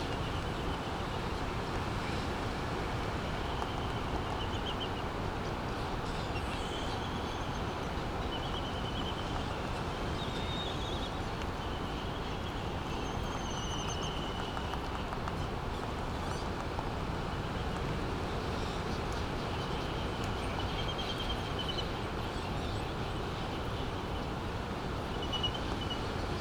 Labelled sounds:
Laysan Albatross (Phoebastria immutabilis)
- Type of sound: display